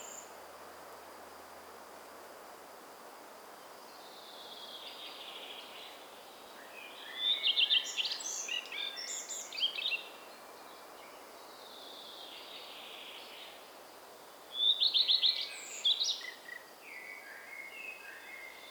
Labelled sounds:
Common Redstart (Phoenicurus phoenicurus)
- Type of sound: song